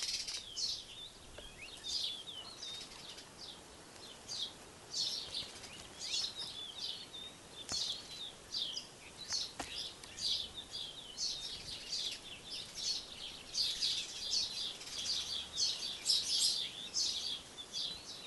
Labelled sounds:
House Sparrow (Passer domesticus)